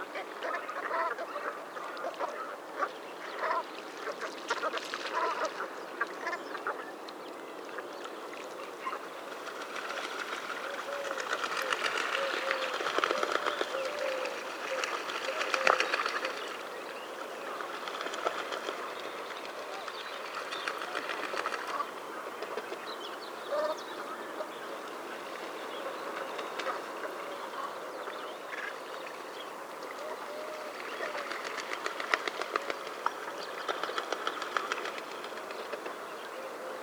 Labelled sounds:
Brant Goose (Branta bernicla)
- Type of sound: call